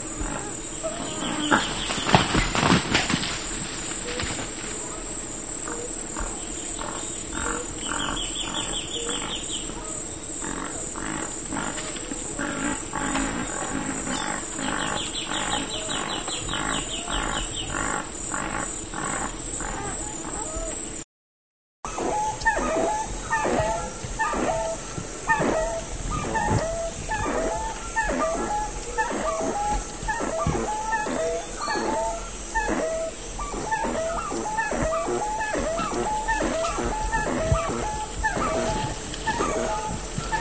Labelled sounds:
Spix's Guan (Penelope jacquacu)
- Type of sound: alarm call
- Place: Pampa de San Lorenzo, Riberalta, Beni, Bolivia
- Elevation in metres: 140
- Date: 1995-06-13 9:15
- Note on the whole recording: Certainty: 99%. Not seen. A party of several birds.Consists of two parts, taped 80 seconds apart. At forest edge